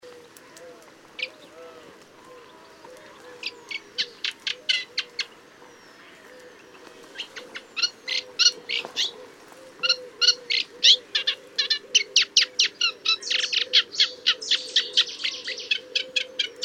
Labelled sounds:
Eurasian Reed Warbler (Acrocephalus scirpaceus)
- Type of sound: song
- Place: Estany d'Ivars-Vilasana, El Pla d'Urgell, Catalunya, Spain
- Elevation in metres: 240
- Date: 2019-04-13 10:00